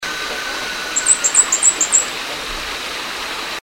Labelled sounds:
Black-fronted Flowerpecker (Dicaeum igniferum)
- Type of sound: call
- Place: Cibal, Manggarai Timur, Nusa Tenggara Timur, Indonesia
- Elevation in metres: 850
- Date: 2015-06-26 08:30